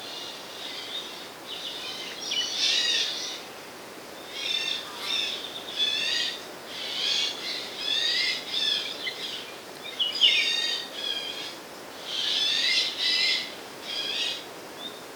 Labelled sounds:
Eurasian Jay (Garrulus glandarius)
- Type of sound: alarm call
- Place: Vila Nova de Cacela (near Tavira), Vila Real de Santo António, Faro, Portugal
- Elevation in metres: 0
- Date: 2019-05-29 20:14